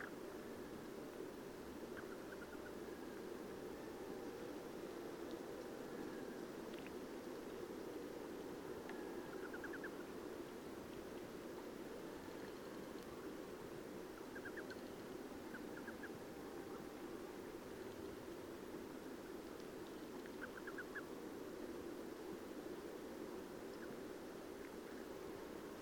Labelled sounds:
Common Goldeneye (Bucephala clangula)
- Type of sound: alarm call